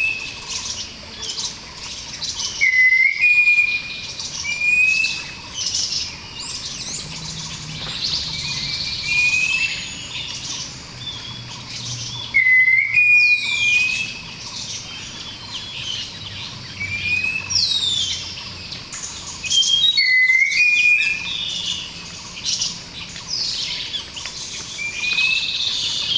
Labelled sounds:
Marbled Wren-Babbler (Turdinus marmoratus)
- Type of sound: song